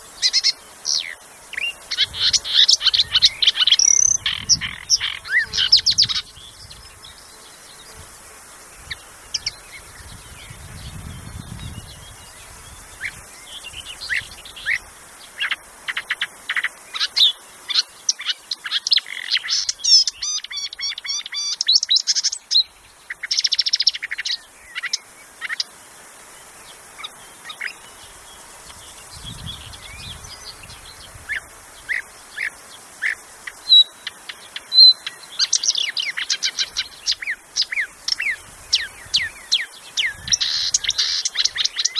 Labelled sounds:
Marsh Warbler (Acrocephalus palustris)
- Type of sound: song